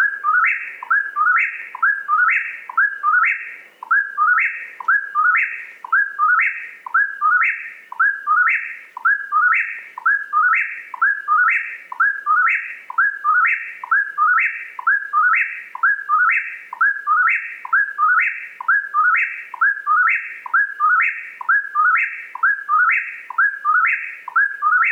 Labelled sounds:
Eastern Whip-poor-will (Antrostomus vociferus)
- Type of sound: song